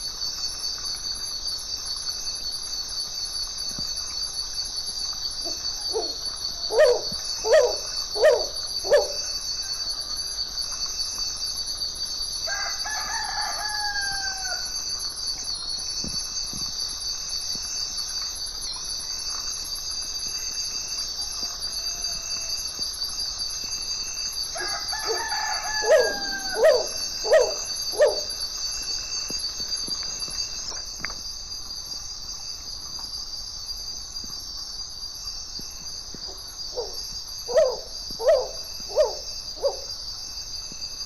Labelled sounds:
Mottled Owl (Strix virgata)
- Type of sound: song